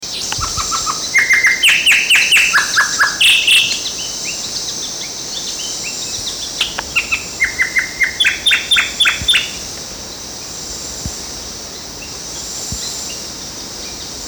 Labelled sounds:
Rennell Whistler (Pachycephala feminina)
- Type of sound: song
- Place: Lavungu, Rennell Island, Solomon Islands
- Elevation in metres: 80
- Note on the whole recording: a hen-feathered race with striking song